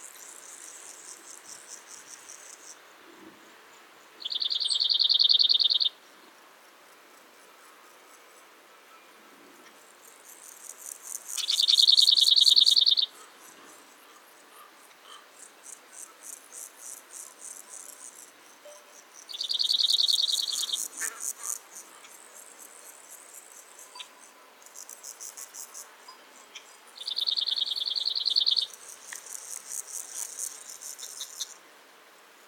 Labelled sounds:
Cirl Bunting (Emberiza cirlus)
- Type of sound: song